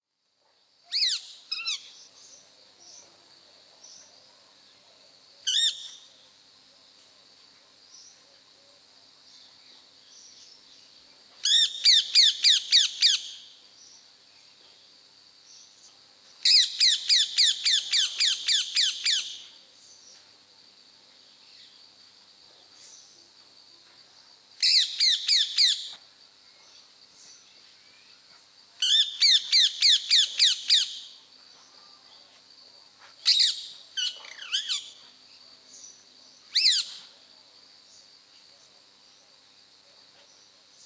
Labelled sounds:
Rose-ringed Parakeet (Psittacula krameri)
- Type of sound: call
- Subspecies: borealis
- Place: Sauraha, central region, Nepal
- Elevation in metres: 180
- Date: 1987-01-11 12:30